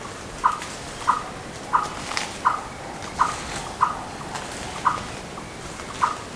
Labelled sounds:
Green Barbet (Stactolaema olivacea)
- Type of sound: call
- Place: Suni camp surroundings, daily trips, Chita Forest, southern Udzungwa Scarp, Tanzania
- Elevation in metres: 1624
- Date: 2019-07-13 08:27